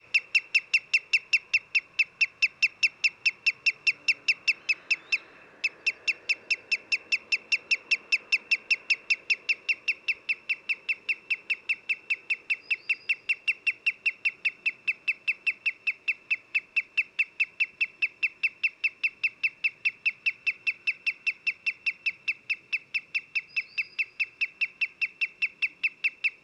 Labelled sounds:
Common Greenshank (Tringa nebularia)
- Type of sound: alarm call
- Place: Stöcke, Umeå, Västerbottens län, Sweden
- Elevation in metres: 40
- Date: 2018-07-15 07:00